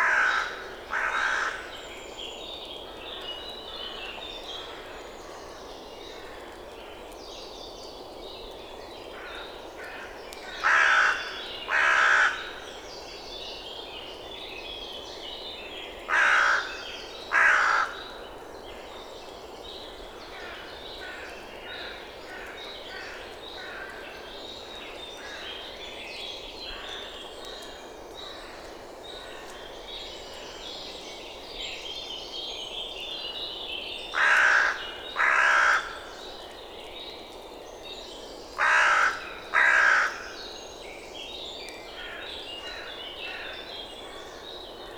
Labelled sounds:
Carrion Crow (Corvus corone)
- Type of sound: call